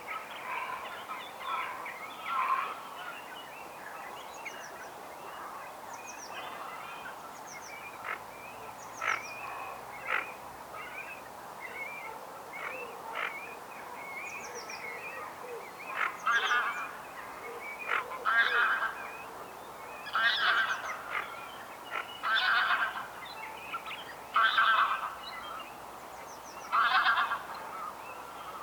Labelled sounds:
Tufted Duck (Aythya fuligula)
- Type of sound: call